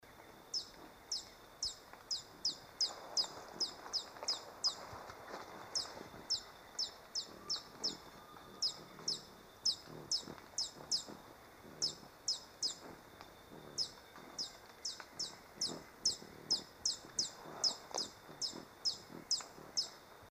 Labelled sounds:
Scale-throated Hermit (Phaethornis eurynome)
- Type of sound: flight call
- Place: Bolles-kue, RN Bosque Mbaracayú, Canindeyú, Paraguay
- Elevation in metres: 200
- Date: 1996-06-20 6:00
- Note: en vuelo a c.1,5m muy cerca de mi. En sotobosque de bosque alto. Cielo cubierto, sin viento, humedad ambiente alta